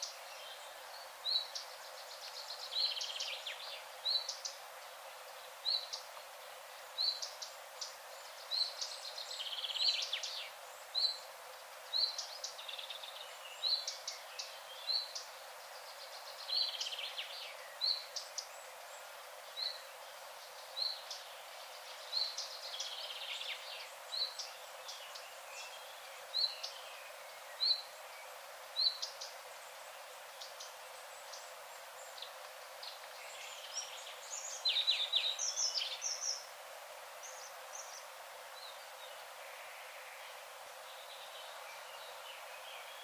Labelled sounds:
Common Redstart (Phoenicurus phoenicurus)
- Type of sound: call